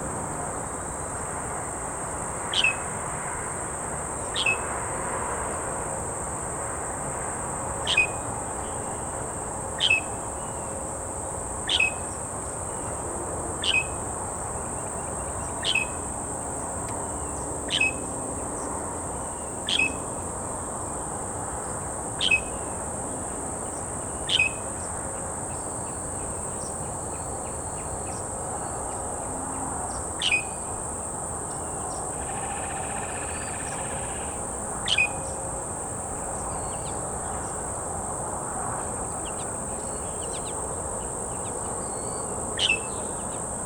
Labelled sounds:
Loggerhead Shrike (Lanius ludovicianus)
- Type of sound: song